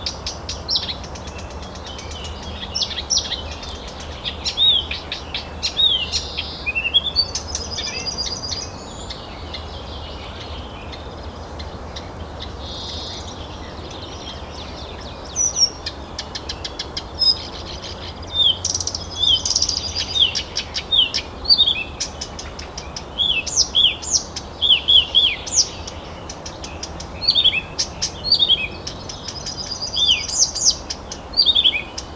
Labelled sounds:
Blyth's Reed Warbler (Acrocephalus dumetorum)
- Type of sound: song